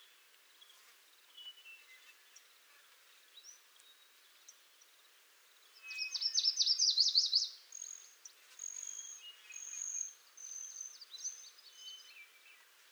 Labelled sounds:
Virginia's Warbler (Leiothlypis virginiae)
- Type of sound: song